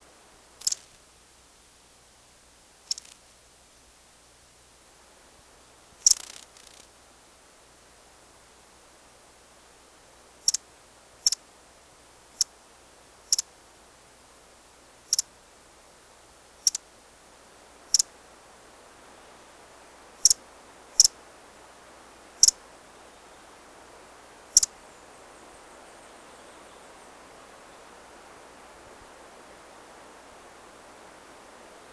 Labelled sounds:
Crowned Woodnymph (Thalurania colombica)
- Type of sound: call
- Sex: female
- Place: Parque Regional Barbas-Bremen, Filandia, Quindio. Sector Barbas, Colombia
- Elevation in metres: 1900
- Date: 2007-12-15 11:20
- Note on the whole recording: Ref: OHM15B 2116